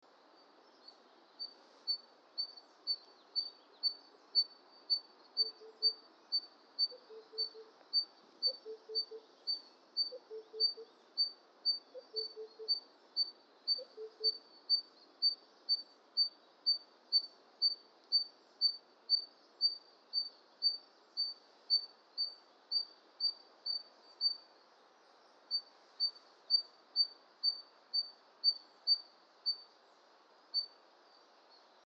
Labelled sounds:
Rufous-gorgeted Flycatcher (Ficedula strophiata)
- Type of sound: call
- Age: adult
- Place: Jinhouling, Hubei Province Shen Nongjia NR, China
- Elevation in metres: 2600
- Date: 2021-05-15 12:47